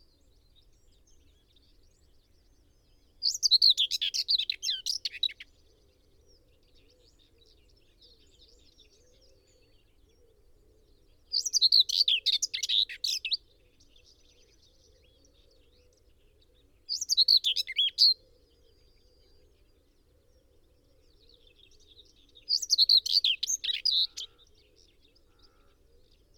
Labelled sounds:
Common Whitethroat (Curruca communis)
- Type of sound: song